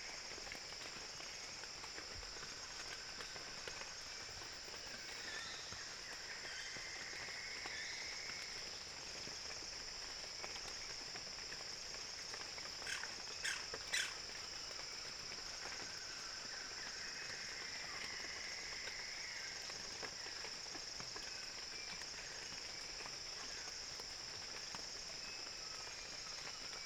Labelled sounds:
Wilson's Bird-of-paradise (Diphyllodes respublica)
- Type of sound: song